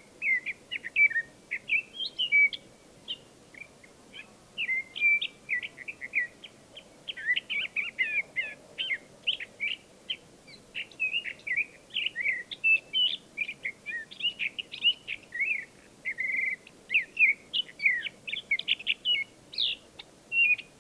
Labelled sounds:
Sage Thrasher (Oreoscoptes montanus)
- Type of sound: song